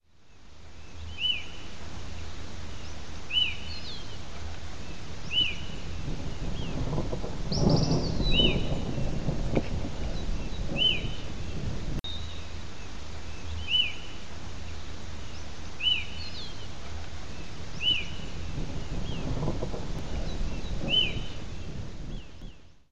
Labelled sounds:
Golden-faced Tyrannulet (Zimmerius chrysops)
- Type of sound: song
- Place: DMI Cuchilla del san juan, Apia risaralda, Colombia
- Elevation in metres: 1900
- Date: 2013-08-22 09:30